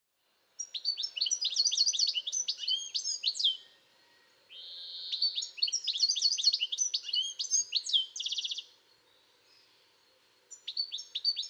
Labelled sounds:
European Goldfinch (Carduelis carduelis)
- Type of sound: song
- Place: Fontaine-Française, Côte-d'Or, Bourgogne, France
- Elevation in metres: 220